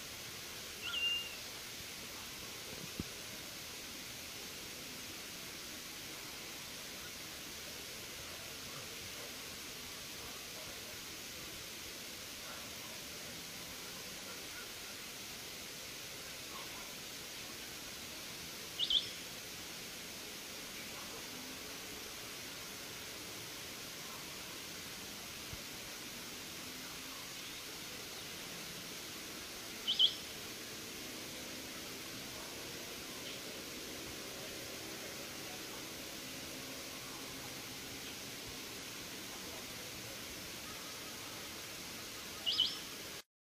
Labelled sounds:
Chilean Tinamou (Nothoprocta perdicaria)
- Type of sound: call